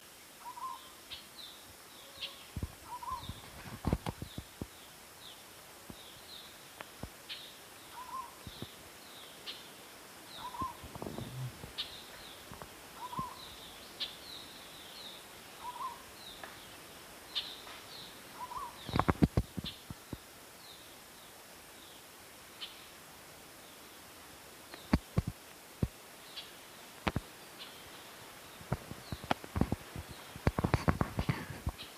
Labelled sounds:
White-browed Triller (Lalage moesta)
- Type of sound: call
- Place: Saumlaki town, Yamdena, Tanimbar, Indonesia
- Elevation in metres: 100
- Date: 2001-08-05 08:00
- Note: Just 1 km from the edge of Saumlaki